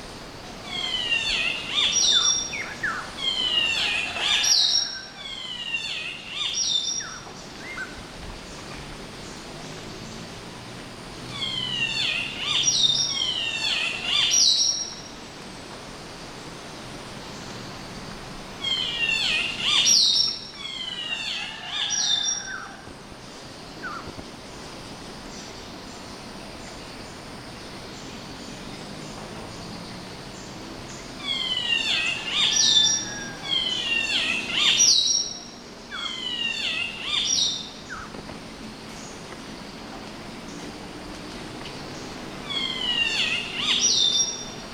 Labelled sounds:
Balicassiao (Dicrurus balicassius)
- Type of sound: song